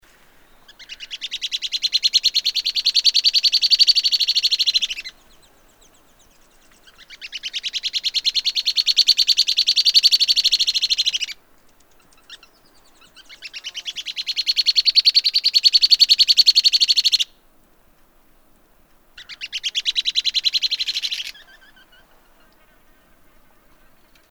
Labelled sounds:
Canyon Canastero (Asthenes pudibunda)
- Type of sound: song
- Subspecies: grisior
- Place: Putre, XV Region, Chile
- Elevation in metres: 3500
- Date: 2011-11-20 17:00